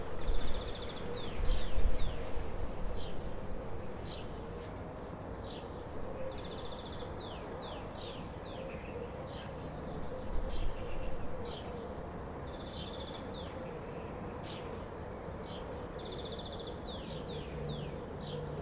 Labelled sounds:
European Greenfinch (Chloris chloris)
- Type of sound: song
- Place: Tarragonès (near Cambrils), Tarragona, Catalunya, Spain
- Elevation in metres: 30
- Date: 2020-07-06 07:00